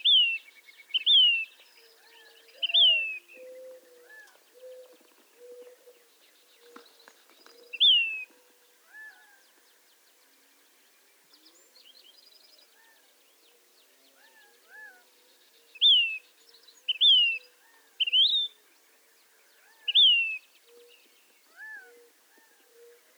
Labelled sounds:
Say's Phoebe (Sayornis saya)
- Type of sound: song